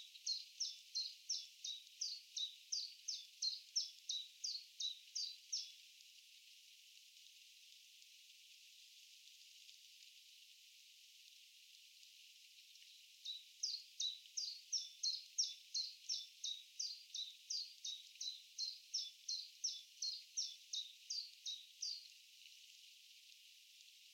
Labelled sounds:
Common Chiffchaff (Phylloscopus collybita)
- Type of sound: song